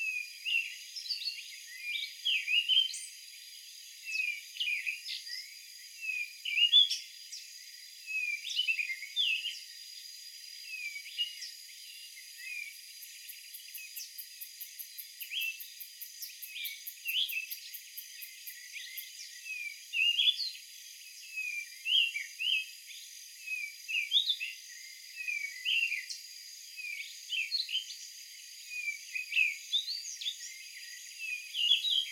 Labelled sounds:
Cape Robin-Chat (Cossypha caffra)
- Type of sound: call